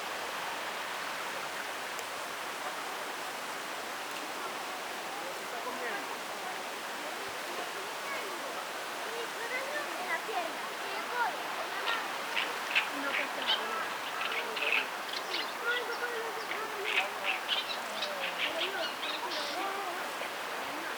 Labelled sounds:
Great Reed Warbler (Acrocephalus arundinaceus)
- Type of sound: song